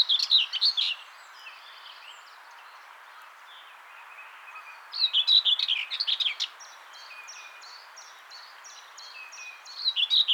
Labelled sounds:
Common Whitethroat (Curruca communis)
- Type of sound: song